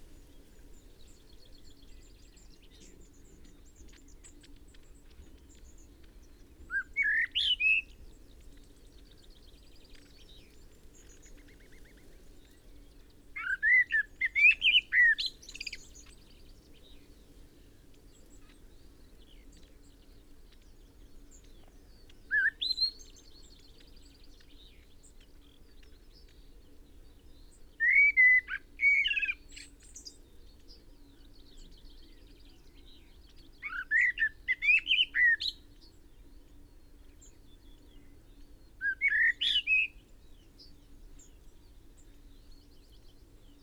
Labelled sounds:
Common Blackbird (Turdus merula)
- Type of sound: song